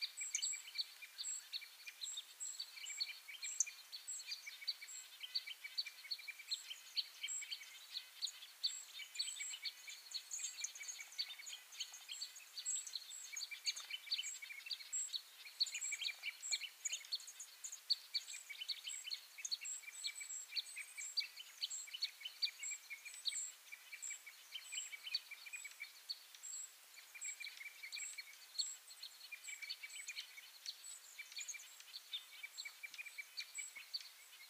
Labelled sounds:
Red Crossbill (Loxia curvirostra)